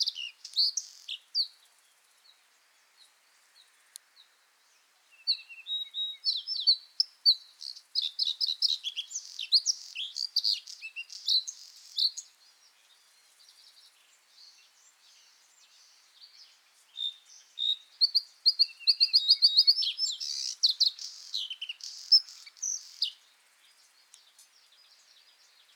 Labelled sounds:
Bluethroat (Luscinia svecica)
- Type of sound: song